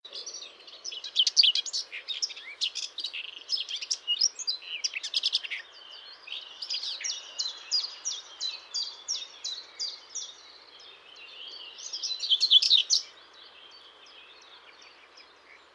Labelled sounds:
Common Whitethroat (Curruca communis)
- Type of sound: song
- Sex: male
- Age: adult
- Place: Geel, Antwerpen, Vlaanderen, Belgium
- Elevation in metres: 10
- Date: 2020-05-07 08:50